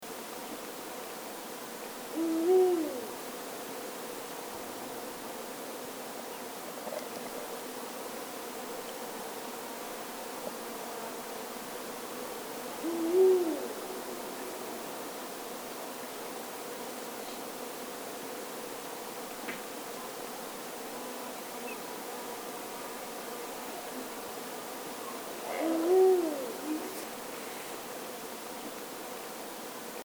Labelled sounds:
Indian Eagle-Owl (Bubo bengalensis)
- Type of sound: song
- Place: Siyana, Jalore, Rajasthan, India
- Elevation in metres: 180
- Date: 2016-01-20 18:40